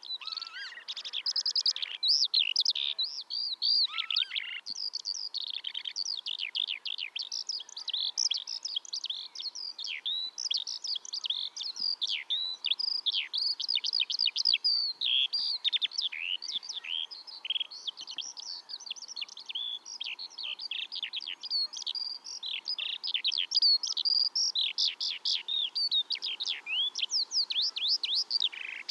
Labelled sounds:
Eurasian Skylark (Alauda arvensis)
- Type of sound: song